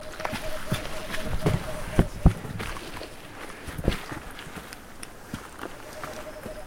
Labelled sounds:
White-throated Screech Owl (Megascops albogularis)
- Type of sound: song
- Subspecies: albogularis
- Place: Reserva Tapichalaca, trail behind Casa Simpson, Zamora Chinchipe, Ecuador
- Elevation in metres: 2500
- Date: 2020-02-05 19:46